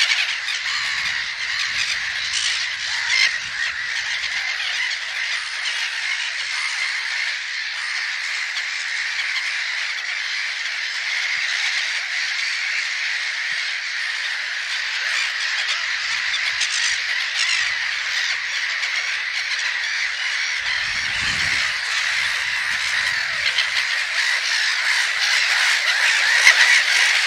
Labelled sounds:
Black-headed Gull (Chroicocephalus ridibundus)
- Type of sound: colony background with hatchlings